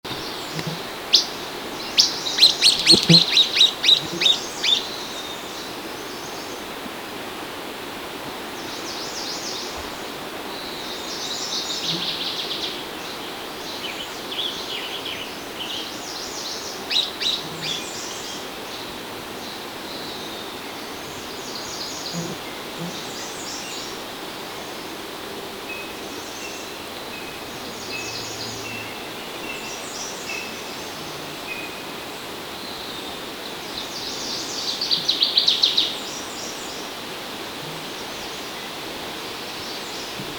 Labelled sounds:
Least Flycatcher (Empidonax minimus)
- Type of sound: alarm call, song
- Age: adult
- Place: Kitimat-Stikine B, Kitimat-Stikine, British Columbia, Canada
- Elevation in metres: 400
- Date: 2021-06-18 15:00
- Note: Audio: normalized Habitat: riparian zone close to Ross Lake; thick bush with birch and alder. I stood within 3 m of the bush to do the recording. The bird sang from low in the bush. It might have been on the ground. Species that I briefly checked so far: Northern waterthrush, Pacific wren